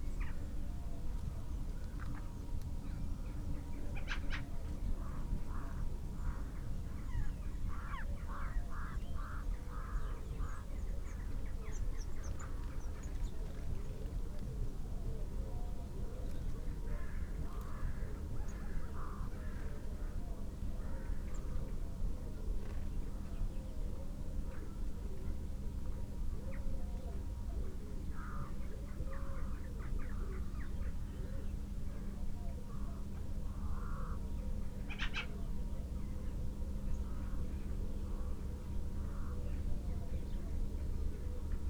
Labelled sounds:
Fieldfare (Turdus pilaris)
- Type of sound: call, flight call
- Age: adult
- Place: Ryedale District (near Helperthorpe), North Yorkshire, England, United Kingdom
- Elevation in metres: 80
- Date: 2023-01-22 08:01
- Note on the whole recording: Fieldfare call ... from unattended time edited extended recording ... background noise